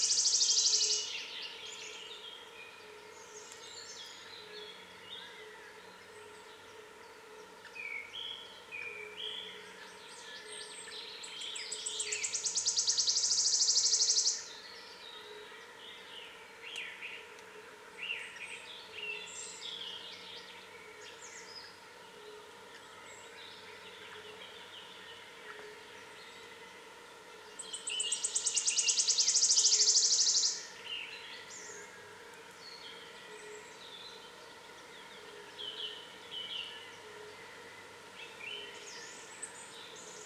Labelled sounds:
Wood Warbler (Phylloscopus sibilatrix)
- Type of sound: song